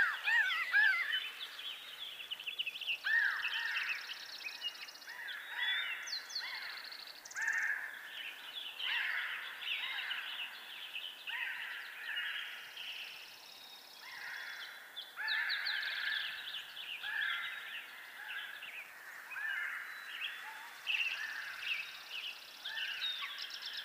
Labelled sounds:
Pinyon Jay (Gymnorhinus cyanocephalus)